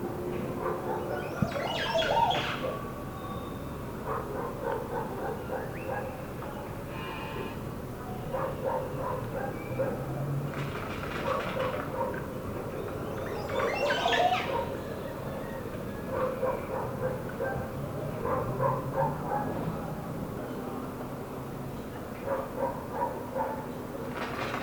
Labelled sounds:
Montezuma Oropendola (Psarocolius montezuma)
- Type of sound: song